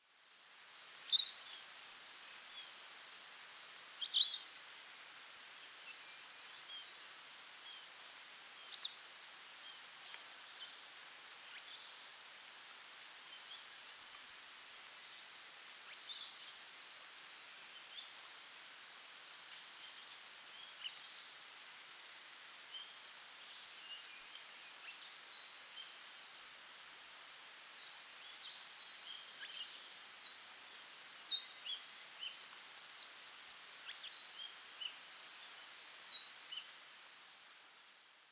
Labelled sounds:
White Wagtail (Motacilla alba)
- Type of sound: call
- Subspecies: leucopsis
- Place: Boun Neua SW, Phongsaly, Laos
- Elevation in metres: 950
- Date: 2023-11-27 06:45